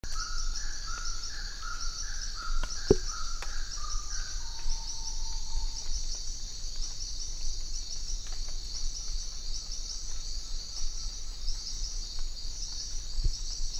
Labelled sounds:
Grey-cowled Wood Rail (Aramides cajaneus)
- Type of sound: song
- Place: Porto Velho, Rondônia, Brazil
- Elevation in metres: 120
- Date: 2011-02-14 07:30